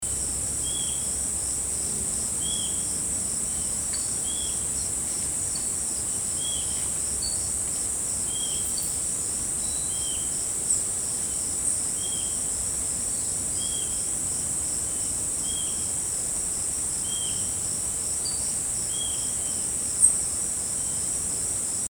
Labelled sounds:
Mistletoe Tyrannulet (Zimmerius parvus)
- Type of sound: call
- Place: La Selva, Sarapiqui, Heredia, Costa Rica
- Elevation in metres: 70
- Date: 2019-07-19 07:00